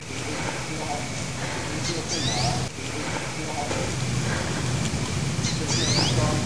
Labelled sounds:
Cape Siskin (Crithagra totta)
- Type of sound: call
- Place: Stellenbosch, Cape Winelands, Western Cape, South Africa
- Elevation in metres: 1300
- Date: 2017-01-28 17:00
- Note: Amplified, extraneous noises removed Calling from the rocks with fynbos growing inbetween